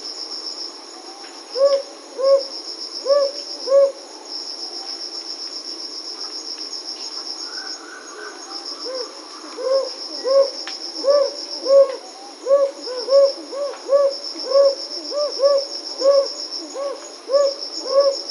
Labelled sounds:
Northern Boobook (Ninox japonica)
- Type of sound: song